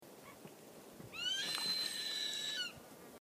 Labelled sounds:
Zone-tailed Hawk (Buteo albonotatus)
- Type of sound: call
- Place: Hualapai Mountains, Mohave County, Arizona, United States
- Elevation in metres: 2200
- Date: 2014-06-02 12:00
- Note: This bird was circling above us in a seemingly agitated state as we were about 100 ft from its nest